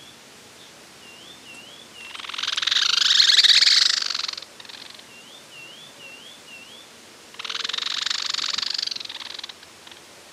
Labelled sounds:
Yellow-chinned Spinetail (Certhiaxis cinnamomeus)